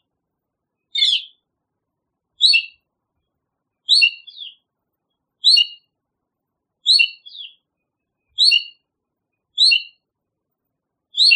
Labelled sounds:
Northern Mockingbird (Mimus polyglottos)
- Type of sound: call